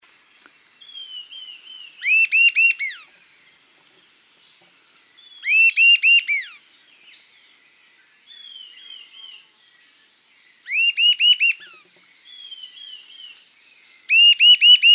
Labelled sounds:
Sibilant Sirystes (Sirystes sibilator)
- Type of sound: song
- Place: Boa Nova, BA - wet forest, Brazil
- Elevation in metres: 700
- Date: 2001-11-08 05:30